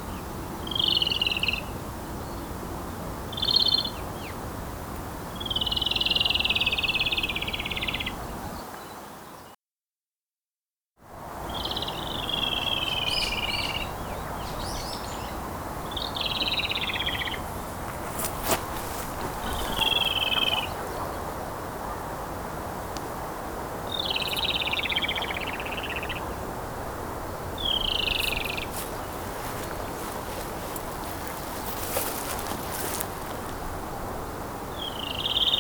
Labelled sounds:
Rufous-tailed Robin (Larvivora sibilans)
- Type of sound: song